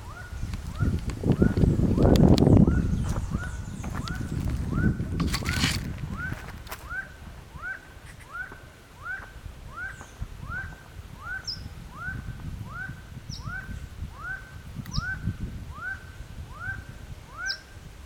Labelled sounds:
Laughing Falcon (Herpetotheres cachinnans)